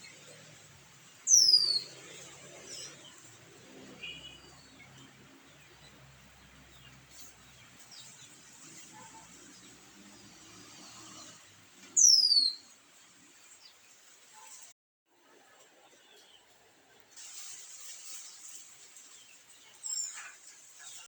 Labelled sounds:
Blue-grey Tanager (Thraupis episcopus)